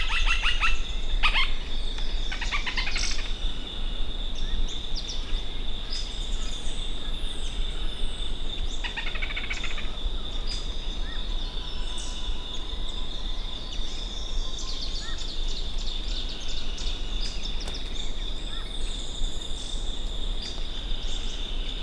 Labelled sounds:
White-eyed Foliage-gleaner (Automolus leucophthalmus)
- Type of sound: call
- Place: Bandeira, Minas Gerais, Brazil
- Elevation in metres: 400
- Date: 2016-07-30 06:30